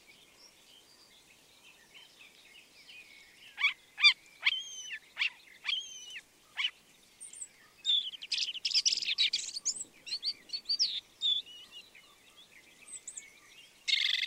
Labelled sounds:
Red-backed Shrike (Lanius collurio)